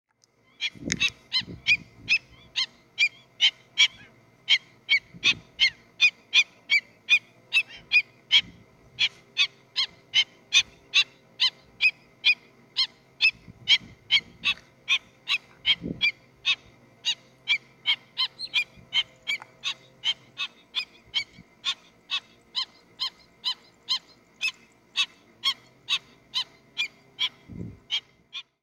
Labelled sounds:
Black-winged Stilt (Himantopus himantopus)
- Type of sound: alarm call
- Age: adult
- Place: Peninsular Malaysia (Sg Balang), Johor, Malaysia
- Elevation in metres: 0
- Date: 2020-08-03 10:30